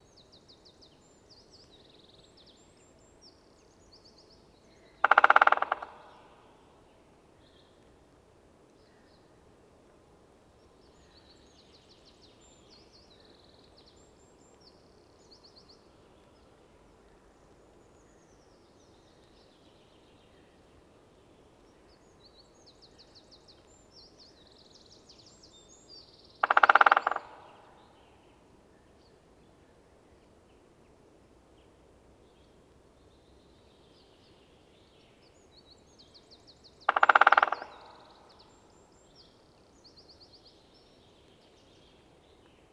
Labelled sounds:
Great Spotted Woodpecker (Dendrocopos major)
- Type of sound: drumming
- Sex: male
- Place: Loch Garten, Highland, Scotland, United Kingdom
- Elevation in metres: 240
- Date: 1993-04-10 08:00